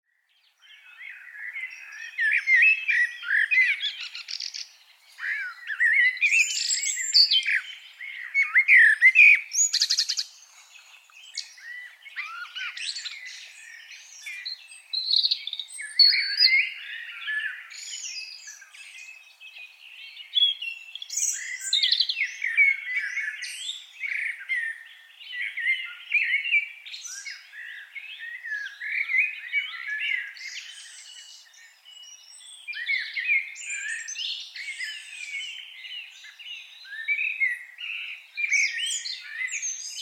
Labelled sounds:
Common Blackbird (Turdus merula)
- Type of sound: song
- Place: Klein Meijendel, Meijendel, Wassenaar, ZH, Netherlands
- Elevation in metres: 4
- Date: 2014-06-13 04:25